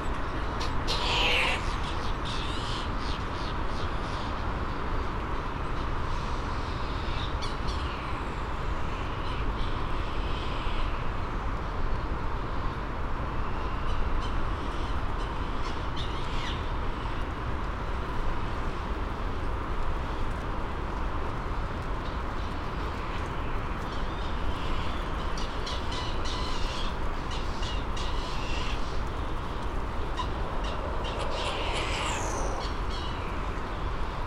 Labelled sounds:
Bonin Petrel (Pterodroma hypoleuca)